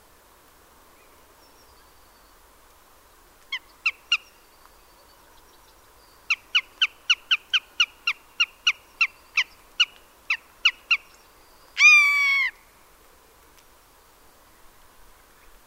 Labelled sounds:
Eurasian Jay (Garrulus glandarius)
- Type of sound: call